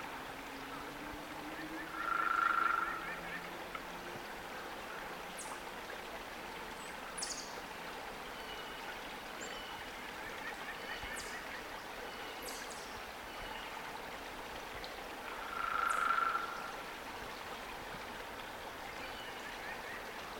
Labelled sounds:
Hairy Woodpecker (Leuconotopicus villosus)
- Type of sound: drumming